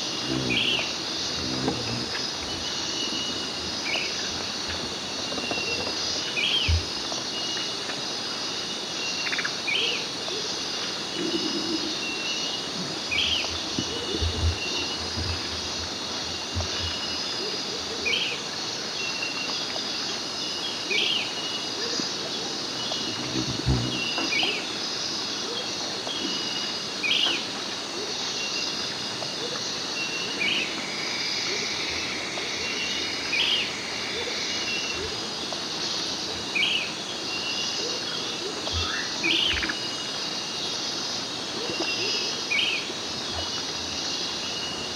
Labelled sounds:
Short-crested Flycatcher (Myiarchus ferox)
- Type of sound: dawn song